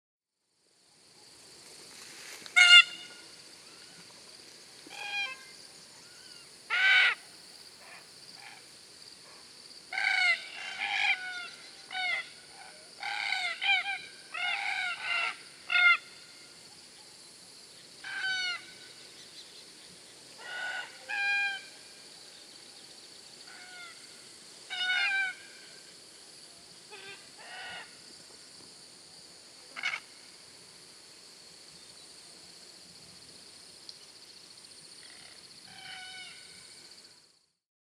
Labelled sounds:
Red-tailed Black Cockatoo (Calyptorhynchus banksii)
- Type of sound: call
- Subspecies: banksii
- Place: Julatten, Mareeba Shire, Queensland, Australia
- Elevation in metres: 460
- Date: 2020-01-15 17:30